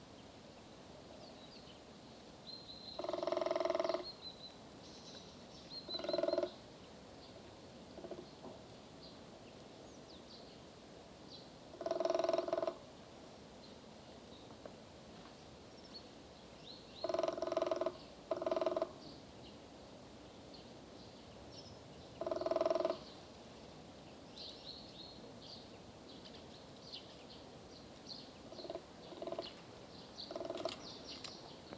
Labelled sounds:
Lesser Spotted Woodpecker (Dryobates minor)
- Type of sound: drumming
- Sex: male
- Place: Kozlarjeva gošča, Črna vas, Ljubljansko barje, Ljubljana, Slovenia
- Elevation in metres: 280
- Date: 2016-10-12 13:30